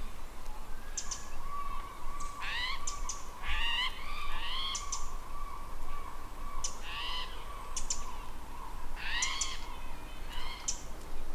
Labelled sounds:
Spotted Towhee (Pipilo maculatus)
- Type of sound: call